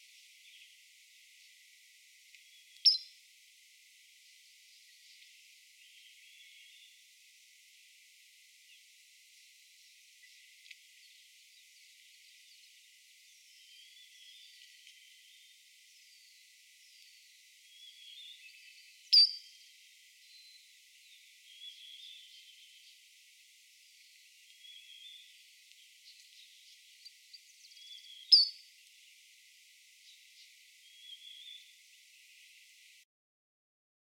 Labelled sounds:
Three-banded Plover (Charadrius tricollaris)
- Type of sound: call